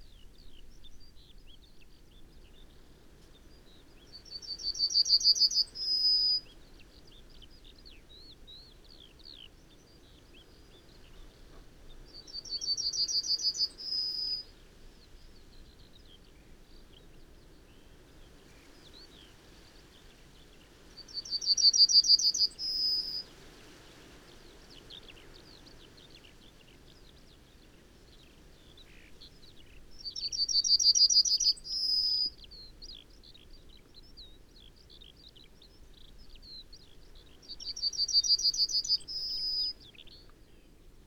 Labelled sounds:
Yellowhammer (Emberiza citrinella)
- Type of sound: song